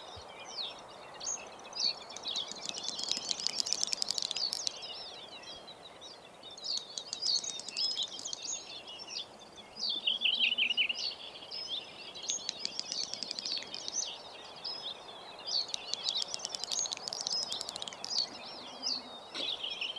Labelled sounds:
Great Snipe (Gallinago media)
- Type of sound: lekking display mail